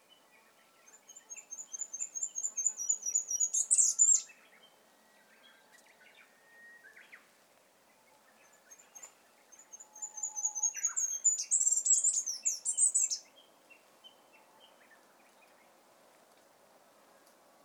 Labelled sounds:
Goldcrest (Regulus regulus)
- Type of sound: song